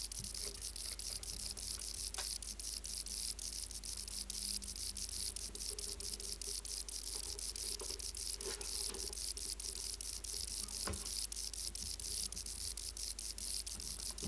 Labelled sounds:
Chorthippus karelini
- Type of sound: courtship song